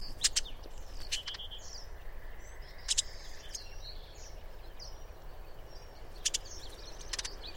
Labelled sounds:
Hooded Oriole (Icterus cucullatus)
- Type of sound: call
- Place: General Bravo, Nuevo León, Mexico
- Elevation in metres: 260
- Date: 2017-05-11 12:00